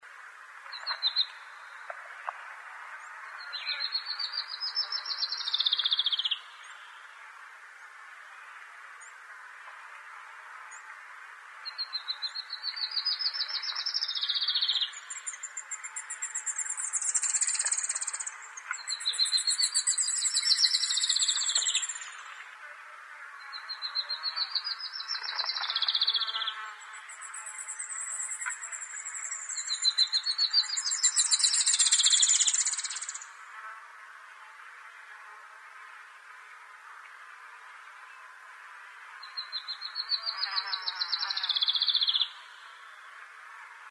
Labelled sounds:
Pale-legged Warbler (Myiothlypis signata)
- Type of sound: song
- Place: Alarachi, Tarija, Bolivia
- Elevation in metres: 1850
- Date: 2004-05-09 6:45